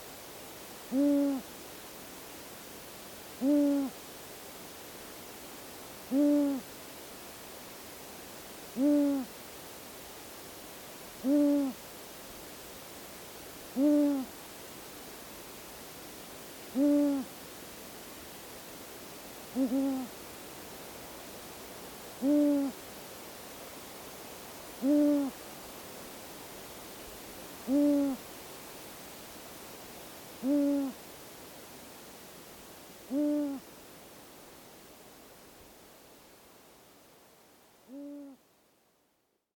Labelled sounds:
Long-eared Owl (Asio otus)
- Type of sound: song